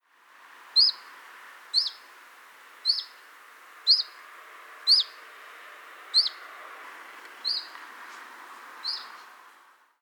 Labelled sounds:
Common Chiffchaff (Phylloscopus collybita)
- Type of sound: call
- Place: Serrada di Folgaria, Trento, Trentino-Alto Adige, Italy
- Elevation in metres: 1300
- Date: 2017-08-12 07:30